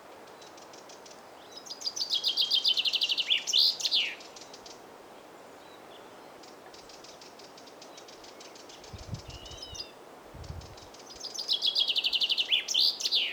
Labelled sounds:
Common Chaffinch (Fringilla coelebs)
- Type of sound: song
- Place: Redondo, Redondo Municipality, Évora District, Portugal
- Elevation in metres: 348
- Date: 2014-04-14 19:00